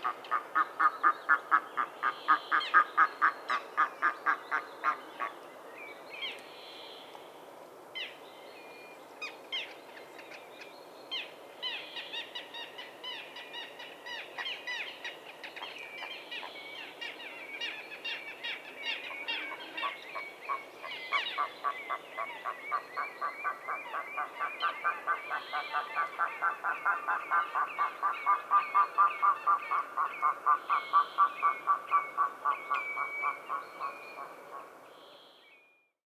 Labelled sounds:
Red-throated Loon (Gavia stellata)
- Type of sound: call